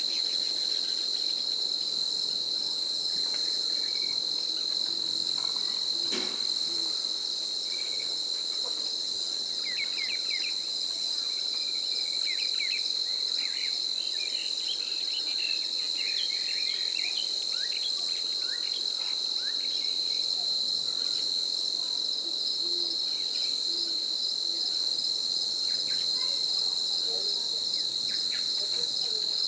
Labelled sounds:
Great Horned Owl (Bubo virginianus)
- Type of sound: song